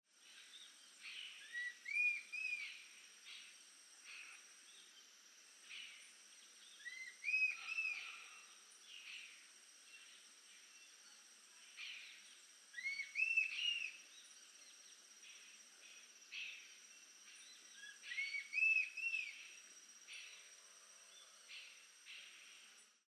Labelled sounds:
Olivaceous Woodcreeper (Sittasomus griseicapillus)
- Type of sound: song
- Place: ARCC, Madre de Dios, Peru
- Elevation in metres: 240
- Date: 2013-03-02 14:58
- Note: Habitat: tropical evergreen forest